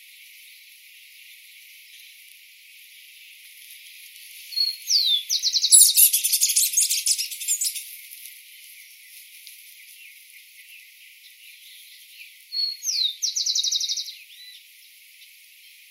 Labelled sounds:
Black-capped Warbling Finch (Microspingus melanoleucus)